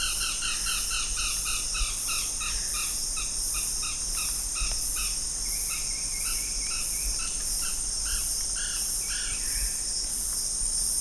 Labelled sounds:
Long-tailed Woodcreeper (Deconychura longicauda)
- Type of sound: song